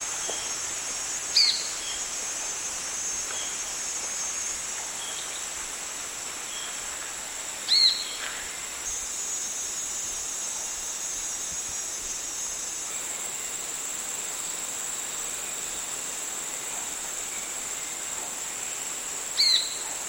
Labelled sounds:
Whiskered Treeswift (Hemiprocne comata)
- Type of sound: call
- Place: Tabin Wildlife Preserve, Lahad Datu, Sabah, Malaysia
- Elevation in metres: 280
- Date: 2013-08-26 10:00